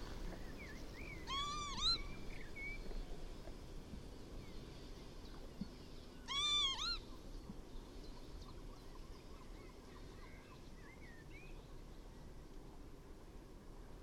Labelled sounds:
Northern Lapwing (Vanellus vanellus)
- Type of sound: alarm call